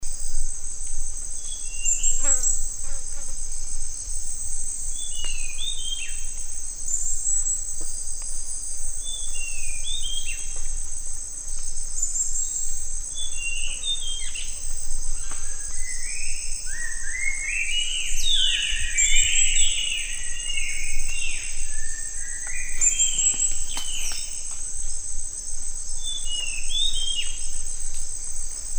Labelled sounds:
Sulawesi Blue Flycatcher (Cyornis omissus)
- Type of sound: call
- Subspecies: omissus
- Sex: male
- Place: Pulau Batudaka, Togian Islands, nr Unauna, Indonesia
- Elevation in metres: 60
- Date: 2011-06-21
- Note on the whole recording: The taxon on Togian Islands may be different from the one on mainland Sulawesi